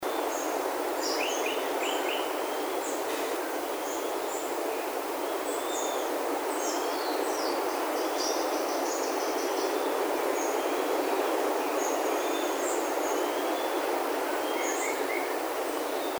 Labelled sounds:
Seychelles Warbler (Acrocephalus sechellensis)
- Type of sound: song
- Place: S shore Aride Is., Seychelles
- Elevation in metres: 5
- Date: 2008-12-07 14:30